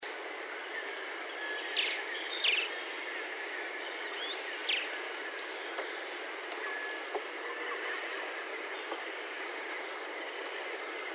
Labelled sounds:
Grey-breasted Martin (Progne chalybea)
- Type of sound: call
- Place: Pousada Rio Azul, PA, Brazil
- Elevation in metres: 220
- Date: 2007-08-01 16:45
- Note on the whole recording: calls from a roost of 20 birds